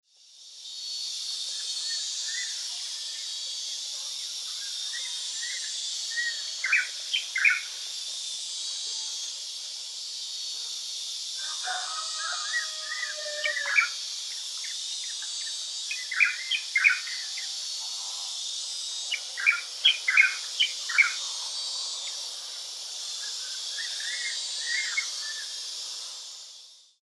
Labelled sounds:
Crested Serpent Eagle (Spilornis cheela)
- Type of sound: song
- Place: Dongping Mountain Park, Xiamen, Fujian, China
- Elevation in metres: 200
- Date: 2020-08-02 09:00